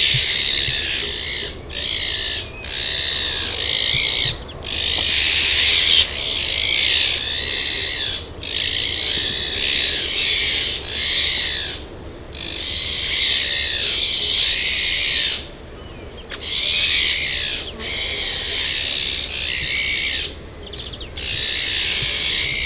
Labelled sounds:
Iberian Magpie (Cyanopica cooki)
- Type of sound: alarm call